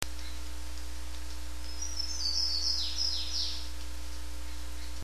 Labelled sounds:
Flavescent Warbler (Myiothlypis flaveola)
- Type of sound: song
- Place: RPPN Serra do Contente, Gravatá, Pernambuco, Brazil
- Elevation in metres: 720
- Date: 2009-09-15 9:30